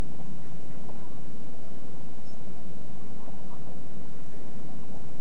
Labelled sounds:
Spotted Flycatcher (Muscicapa striata)
- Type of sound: nocturnal flight call
- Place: Carne, Wexford, County Wexford, Ireland
- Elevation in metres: 0
- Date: 2022-08-11 02:00